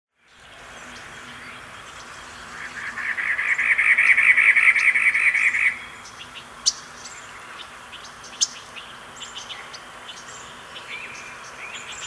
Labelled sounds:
Cactus Wren (Campylorhynchus brunneicapillus)
- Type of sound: song
- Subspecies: couesi
- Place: Navajo Canyon Open Space Preserve, San Diego, San Diego County, California, United States
- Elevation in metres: 60
- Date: 2017-01-10 08:47